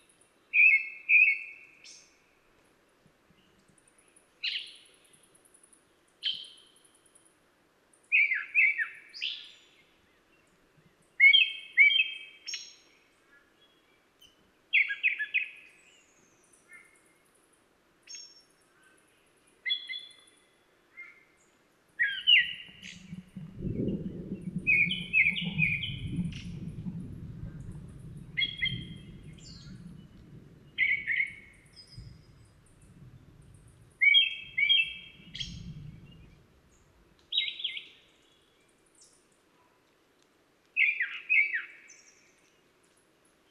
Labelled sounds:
Black Thrush (Turdus infuscatus)
- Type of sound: song